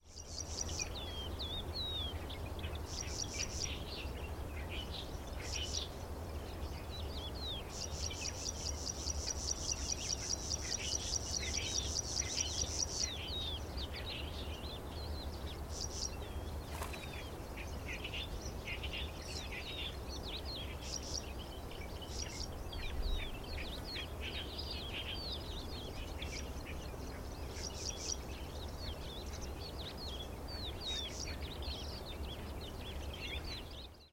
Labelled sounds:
Delicate Prinia (Prinia lepida)
- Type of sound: song
- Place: Al Wathba Wetland Reserve, United Arab Emirates
- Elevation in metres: 20
- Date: 2016-02-20 10:30
- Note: Bird singing from tamarisk clump